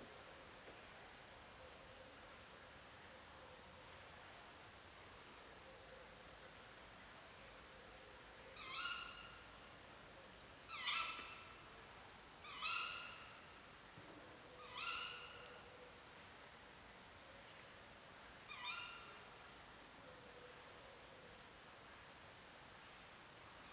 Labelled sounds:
Tawny Owl (Strix aluco)